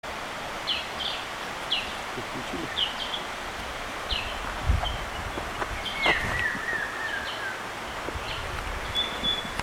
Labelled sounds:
Black-headed Bulbul (Brachypodius melanocephalos)
- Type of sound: call
- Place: Pa La-U Waterfall (near Tambon Huai Sat Yai), Amphoe Hua Hin, Chang Wat Prachuap Khiri Khan, Thailand
- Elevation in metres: 340
- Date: 2016-02-02 09:00